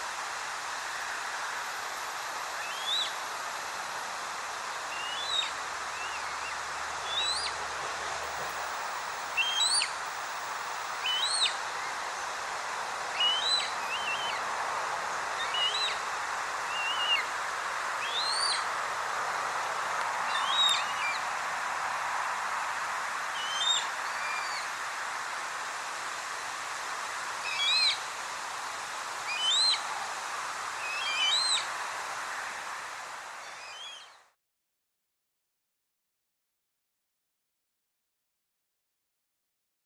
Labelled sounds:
Eurasian Coot (Fulica atra)
- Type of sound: begging call